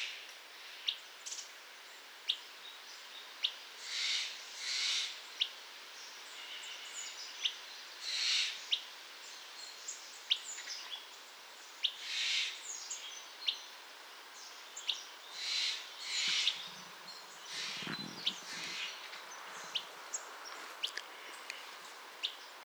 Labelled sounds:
Pine Flycatcher (Empidonax affinis)
- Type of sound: call